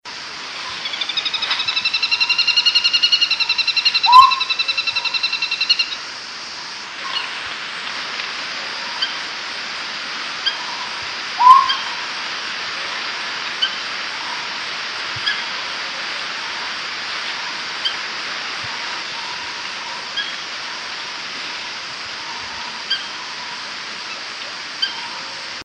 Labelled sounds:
Orange-breasted Falcon (Falco deiroleucus)
- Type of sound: call, song
- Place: Rio Tapajós, Apuí, Amazonas, Brazil
- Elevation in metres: 112
- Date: 2008-03-12 14:40
- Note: DCB 617-9